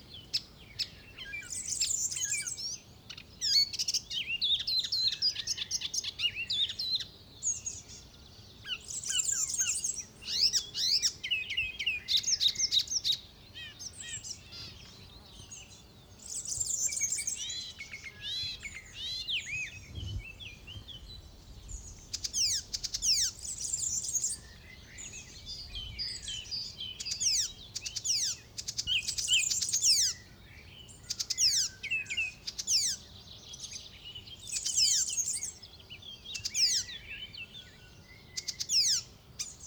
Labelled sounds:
Icterine Warbler (Hippolais icterina)
- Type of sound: song